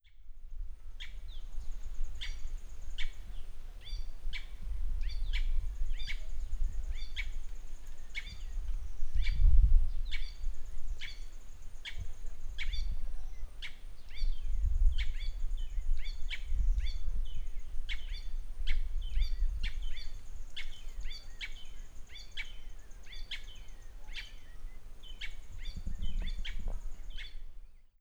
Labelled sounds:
Northern Puffback (Dryoscopus gambensis)
- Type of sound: call
- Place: Mole Hotel area, Ghana
- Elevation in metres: 160
- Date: 2023-08-15 12:30